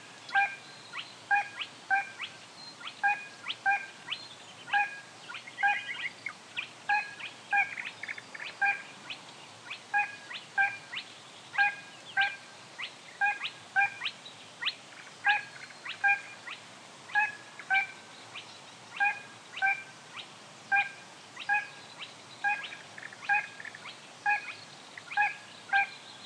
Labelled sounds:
Little Crake (Zapornia parva)
- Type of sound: song